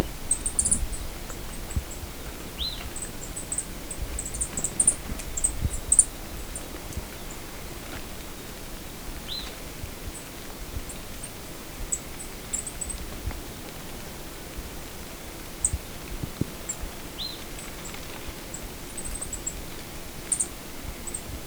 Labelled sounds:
Pearled Treerunner (Margarornis squamiger)
- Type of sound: call, song
- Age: adult
- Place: Cresta San Lorenzo, Amazonas, Peru
- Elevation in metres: 3100
- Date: 2022-11-17 07:30